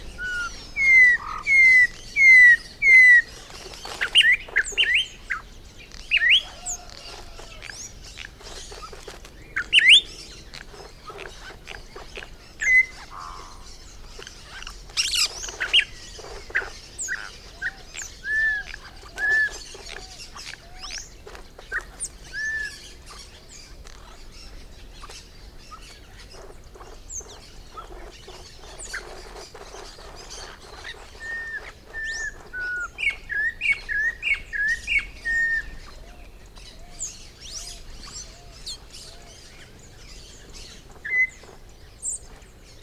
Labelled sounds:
Campo Troupial (Icterus jamacaii)
- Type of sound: song
- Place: Poções, State of Bahia, Brazil
- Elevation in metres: 850
- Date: 2023-08-25 05:35